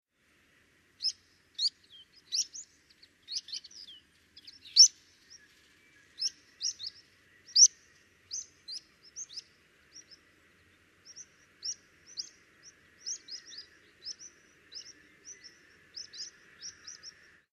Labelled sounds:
European Rock Pipit (Anthus petrosus)
- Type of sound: call
- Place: Voorhaven Zeebrugge, West-Vlaanderen, Belgium
- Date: 2007-10-14 08:55